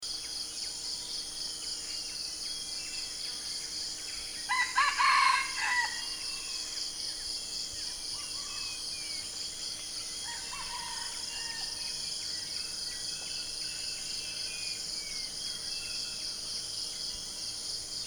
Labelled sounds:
Red Junglefowl (Gallus gallus)
- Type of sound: song
- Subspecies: spadiceus
- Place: Banding Dam area, logging road, Perak, Malaysia
- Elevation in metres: 322
- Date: 2010-09-04 07:00